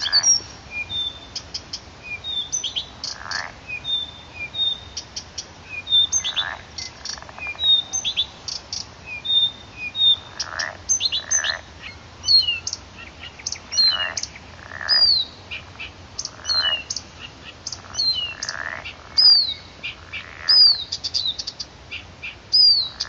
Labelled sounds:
Blyth's Reed Warbler (Acrocephalus dumetorum)
- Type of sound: song